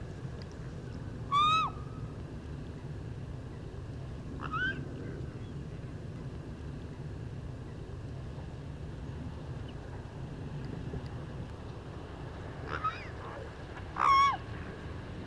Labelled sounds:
Mute Swan (Cygnus olor)
- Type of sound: call
- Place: Montfoort, Montfoort, Utrecht, Netherlands
- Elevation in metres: 0
- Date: 2021-10-17 10:30
- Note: 1 juvenile and 4 adults present